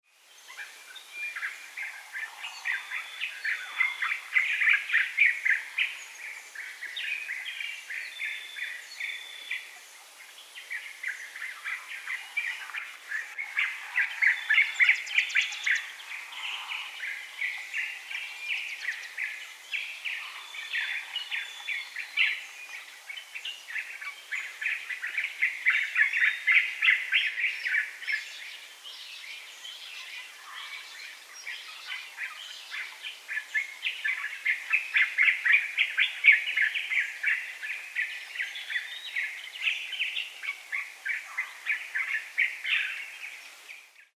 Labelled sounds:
Yellow-whiskered Greenbul (Eurillas latirostris)
- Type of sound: song
- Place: Ruhija, Bwindi Impenetrable Forest, Kisoro, Western Region, Uganda
- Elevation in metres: 2400
- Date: 2015-02-26 07:20